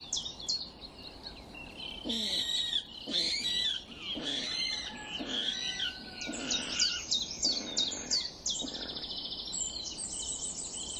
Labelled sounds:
Water Rail (Rallus aquaticus)
- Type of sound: call
- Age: adult
- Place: Chotěšov, Plzeň-South District, Plzeň Region, Czech Republic
- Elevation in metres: 360
- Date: 2023-04-09 06:30